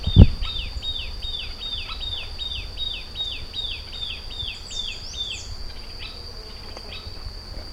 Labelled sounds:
Crescent-chested Puffbird (Malacoptila striata)
- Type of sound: song
- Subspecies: striata
- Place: Jacareí, São Paulo, Brazil
- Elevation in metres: 700
- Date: 2017-01-04 08:30